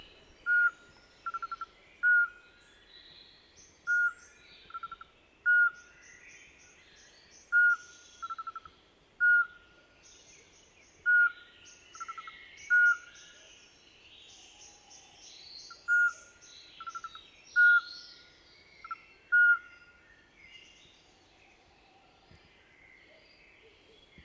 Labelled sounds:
Eurasian Pygmy Owl (Glaucidium passerinum)
- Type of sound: song
- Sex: male
- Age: adult
- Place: Ortenaukreis (near Seelbach), Freiburg, Baden-Württemberg, Germany
- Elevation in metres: 500
- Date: 2021-04-12 20:33